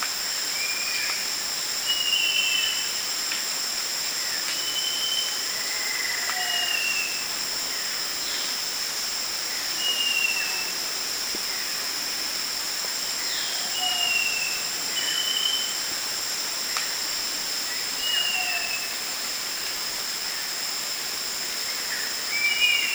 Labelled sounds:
Tawny-crowned Greenlet (Tunchiornis ochraceiceps)
- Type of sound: song